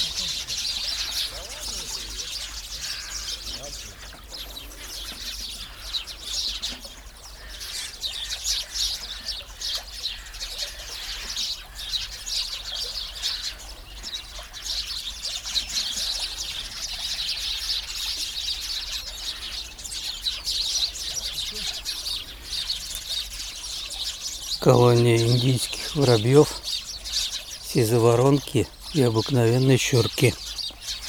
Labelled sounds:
House Sparrow (Passer domesticus)
- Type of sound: call